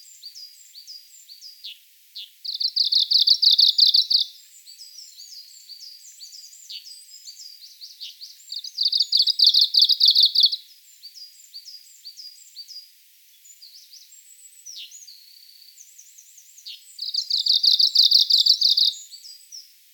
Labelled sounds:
Japanese Leaf Warbler (Phylloscopus xanthodryas)